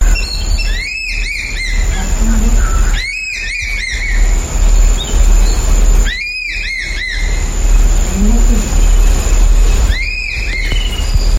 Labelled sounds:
Crested Serpent Eagle (Spilornis cheela)
- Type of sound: call, flight call
- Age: adult
- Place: badureliya western province, Sri Lanka
- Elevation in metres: 30
- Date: 2020-12-14 14:00